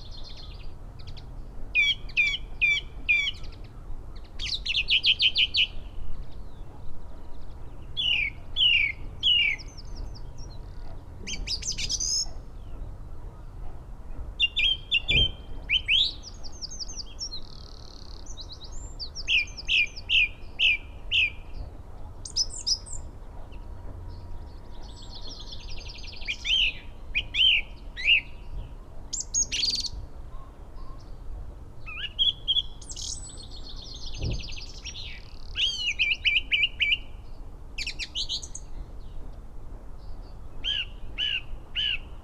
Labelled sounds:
Song Thrush (Turdus philomelos)
- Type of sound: song